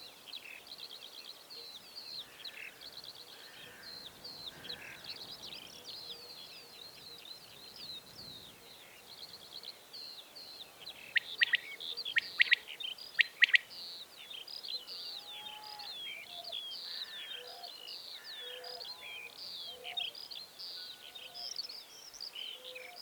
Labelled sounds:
Common Quail (Coturnix coturnix)